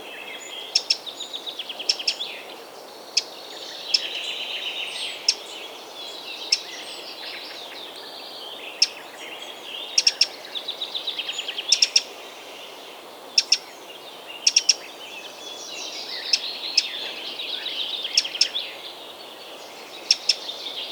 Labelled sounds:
Eurasian Wren (Troglodytes troglodytes)
- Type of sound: alarm call